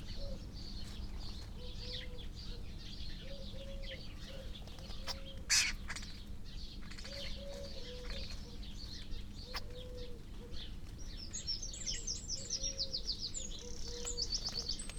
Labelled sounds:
Common Starling (Sturnus vulgaris)